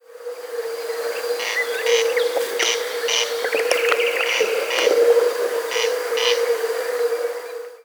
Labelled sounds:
Corn Crake (Crex crex)
- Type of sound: call
- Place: Turaŭ, Žytkavicki rajon, Homieĺskaja voblasć, Belarus
- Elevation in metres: 120
- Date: 2018-05-03 21:00
- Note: also in the background the sound of Bombina bombina